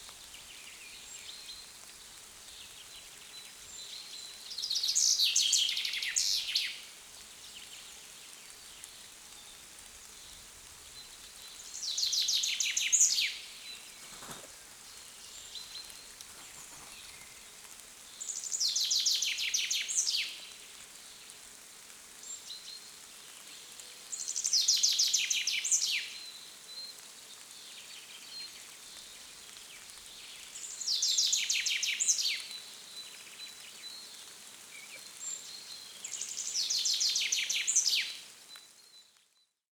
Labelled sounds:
Common Chaffinch (Fringilla coelebs)
- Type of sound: song